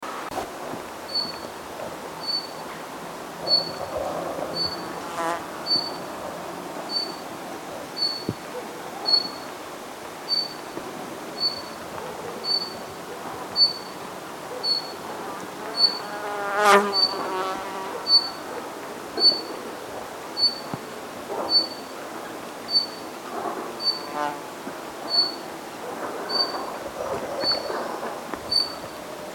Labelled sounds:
White-tailed Robin (Myiomela leucura)
- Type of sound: call
- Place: Sitou, Nantou County, Taiwan
- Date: 2002-01-03